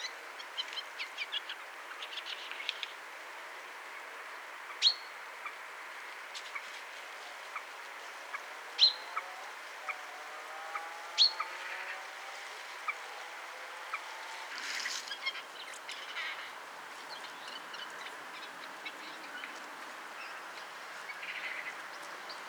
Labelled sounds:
Eurasian Jay (Garrulus glandarius)